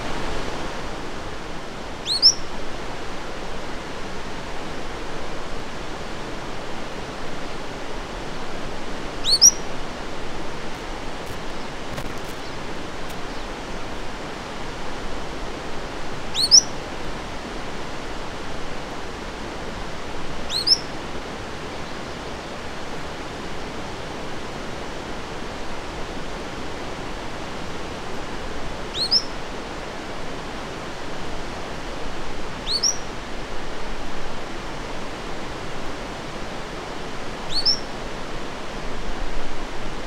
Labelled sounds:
Cordilleran Flycatcher (Empidonax occidentalis)
- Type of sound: call